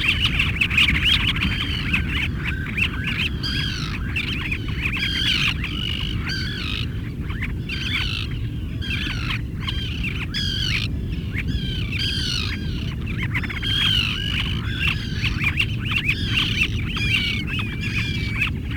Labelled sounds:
Semipalmated Plover (Charadrius semipalmatus)
- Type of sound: call